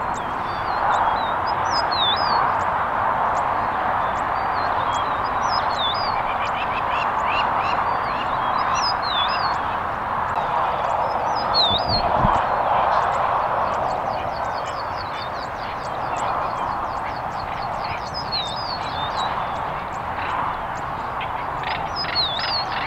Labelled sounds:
Rufous-naped Lark (Mirafra africana)